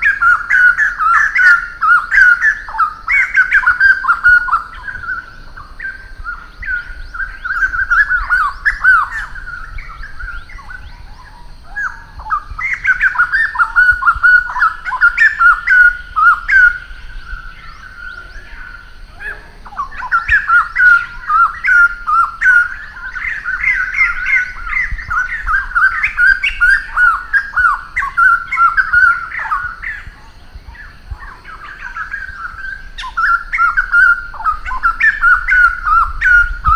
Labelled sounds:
White-crested Laughingthrush (Garrulax leucolophus)
- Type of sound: song